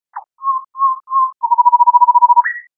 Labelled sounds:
Rufous-and-white Wren (Thryophilus rufalbus)
- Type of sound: song
- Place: Costa Rica Santa Rosa National Park, Costa Rica